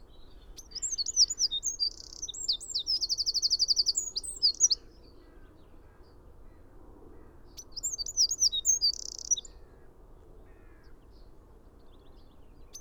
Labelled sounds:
Eurasian Wren (Troglodytes troglodytes)
- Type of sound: song
- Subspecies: troglodytes
- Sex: male
- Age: adult
- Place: Ryedale District (near West Lutton), North Yorkshire, England, United Kingdom
- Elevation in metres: 100
- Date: 2022-03-08 08:00